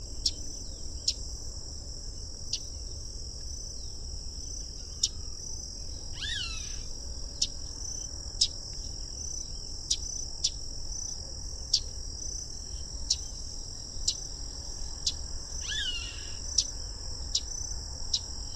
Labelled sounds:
Common Yellowthroat (Geothlypis trichas)
- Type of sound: call
- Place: Minatitlán, Minatitlán, Veracruz, Mexico
- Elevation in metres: 20
- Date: 2017-01-18 08:00